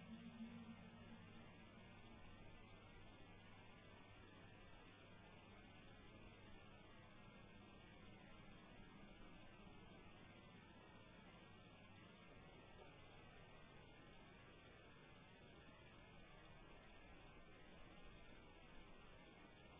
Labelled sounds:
Blakiston's Fish Owl (Bubo blakistoni)
- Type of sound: duet